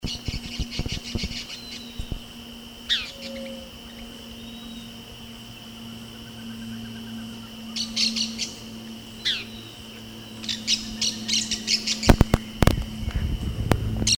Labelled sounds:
Cobalt-winged Parakeet (Brotogeris cyanoptera)
- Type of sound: begging call, flight call
- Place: Puerto Lopez, Meta, Colombia
- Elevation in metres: 170
- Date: 2013-03-05 07:30